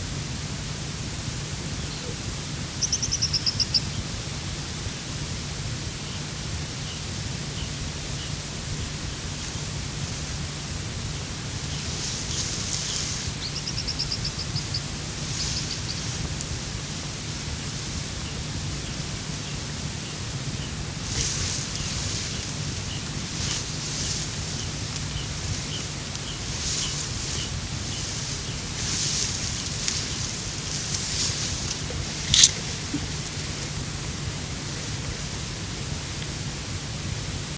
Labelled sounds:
Vilcabamba Tapaculo (Scytalopus urubambae)